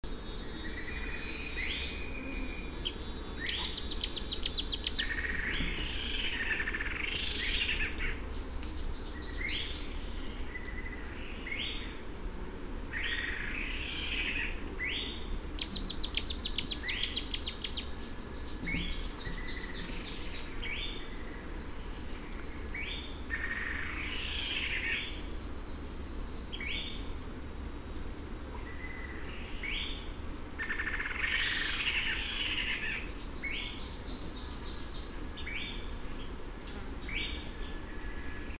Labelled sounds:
Orange-bellied Antwren (Terenura sicki)
- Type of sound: call
- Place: Estação Ecológica de Murici, Alagoas, Brazil
- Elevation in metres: 110
- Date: 2001-11-12 10:35